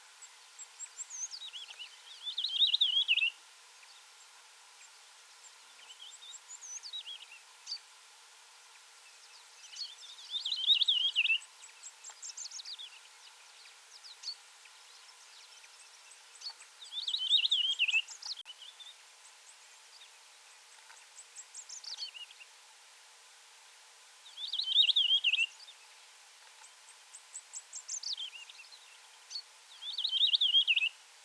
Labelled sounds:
Ashy Cisticola (Cisticola cinereolus)
- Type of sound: song
- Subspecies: schillingsi
- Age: adult
- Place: Samburu National Reserve, Samburu County, Kenya
- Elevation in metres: 850
- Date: 2018-04-09 07:38
- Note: Bird singing from low salt scrub in arid semi-desert. Recording extracted from camera video. Amplified and high pass filters applied to reduce camera noise using Audacity